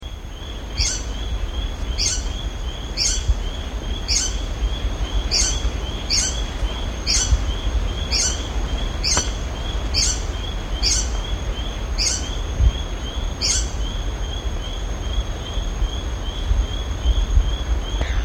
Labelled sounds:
White-whiskered Hermit (Phaethornis yaruqui)
- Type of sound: call, song
- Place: Esmeraldas: Mache-Chindul Hills: Estación Biológica Jatun Sacha Bilsa, Ecuador
- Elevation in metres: 550
- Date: 1999-10-20 10:00